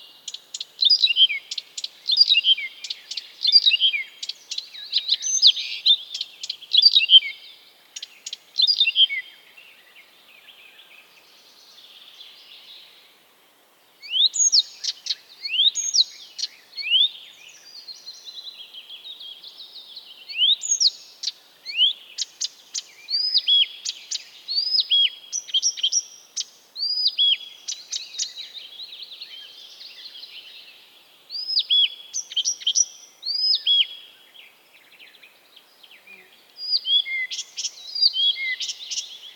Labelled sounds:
Blyth's Reed Warbler (Acrocephalus dumetorum)
- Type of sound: song